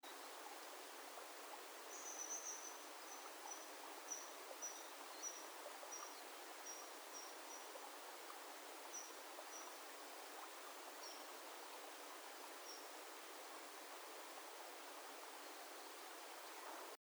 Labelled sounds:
Common Kingfisher (Alcedo atthis)
- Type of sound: flight call
- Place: Bobingen / Schwettinger -in Bayern, Germany
- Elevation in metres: 516
- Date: 2018-11-09